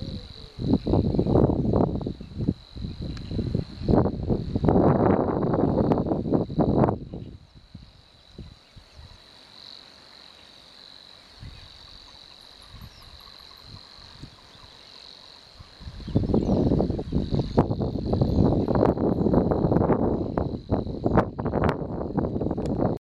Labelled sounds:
Savi's Warbler (Locustella luscinioides)
- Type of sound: song